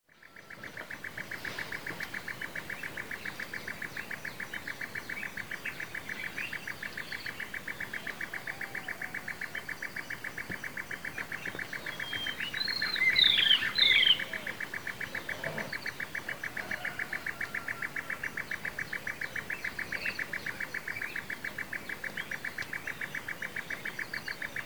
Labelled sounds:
Slender-tailed Nightjar (Caprimulgus clarus)
- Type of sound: song
- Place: Magunga, Homa Bay, Kenya
- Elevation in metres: 1400
- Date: 2017-11-27 05:30